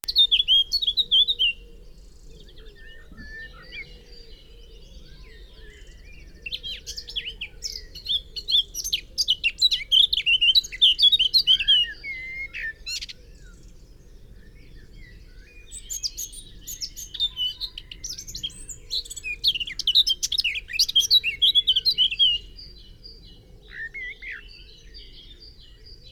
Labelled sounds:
Eurasian Blackcap (Sylvia atricapilla)
- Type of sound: song
- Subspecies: atricapilla
- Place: Ryedale District (near West Lutton), North Yorkshire, England, United Kingdom
- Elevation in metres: 100
- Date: 2018-05-05 06:27